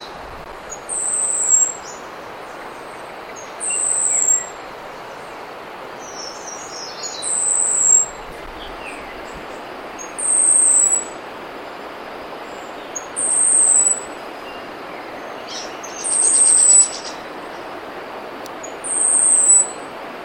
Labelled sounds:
Long-tailed Bush Warbler (Locustella caudata)
- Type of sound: song
- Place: Mount Kitanglad, Mindanao, Philippines
- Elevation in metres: 2500
- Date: 2015-01-20 09:00